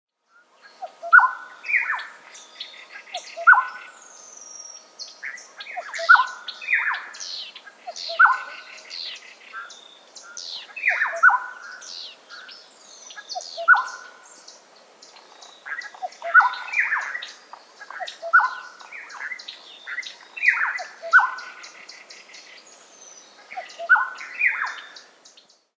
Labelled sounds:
Black-headed Oriole (Oriolus larvatus)
- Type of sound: song
- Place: Mutinondo Wilderness area, Northern Province, Zambia
- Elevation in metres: 1500
- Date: 2020-03-14